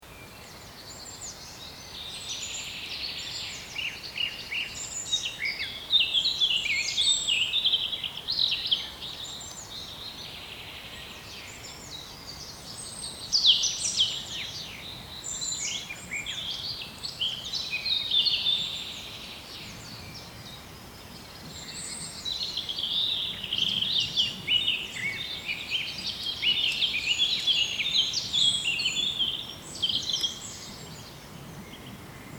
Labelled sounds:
Eurasian Blackcap (Sylvia atricapilla)
- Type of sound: song
- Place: Walheim, Baden-Württemberg, Germany
- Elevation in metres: 260
- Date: 2014-04-05